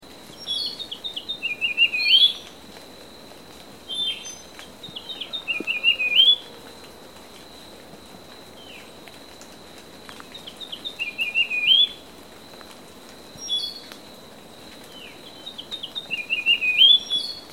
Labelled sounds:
Russet-crowned Warbler (Myiothlypis coronata)
- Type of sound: song
- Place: Santuario, Risaralda, Distrito de manejo integrado Planes de San Rafael, Colombia
- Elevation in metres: 2100
- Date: 2018-04-14 08:00